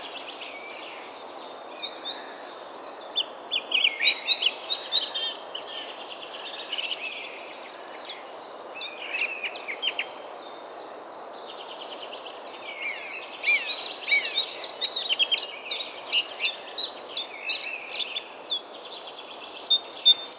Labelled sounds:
Great Tit (Parus major)
- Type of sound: song